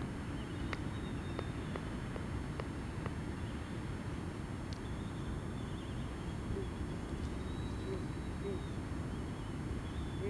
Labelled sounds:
Black-footed Albatross (Phoebastria nigripes)
- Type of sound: call